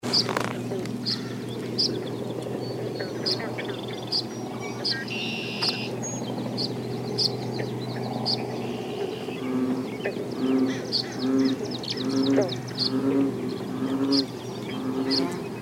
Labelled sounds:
Tree Swallow (Tachycineta bicolor)
- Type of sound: begging call
- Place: Dryden (near Ithaca), Tompkins County, New York, United States
- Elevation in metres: 340
- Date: 2019-06-19 10:30
- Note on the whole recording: A pair was sitting on the nest box and talking to each other while preening and many flying nearby. Giving various vocalisation including some attacking me with a sharp notes